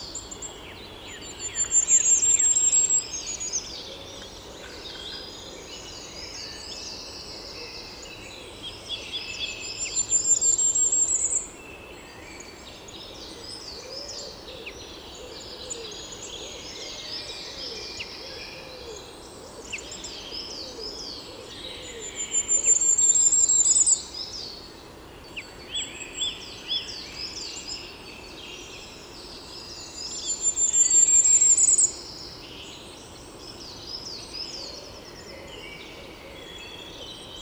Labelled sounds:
Common Firecrest (Regulus ignicapilla)